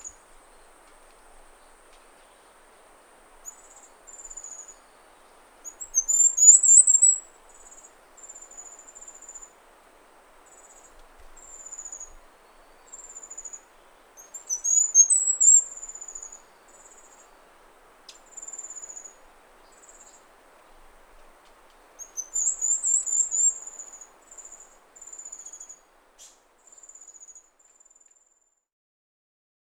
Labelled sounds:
Sunda Warbler (Phylloscopus grammiceps)
- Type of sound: song